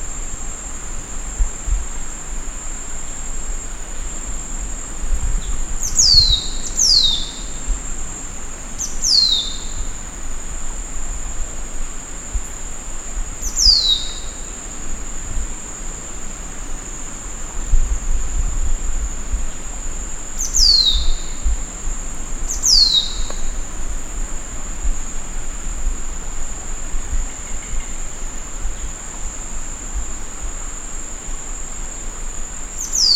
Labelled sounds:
White-throated Shrike-Tanager (Lanio leucothorax)
- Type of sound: song